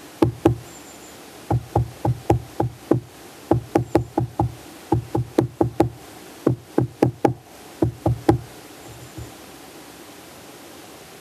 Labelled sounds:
Black Woodpecker (Dryocopus martius)
- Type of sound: drumming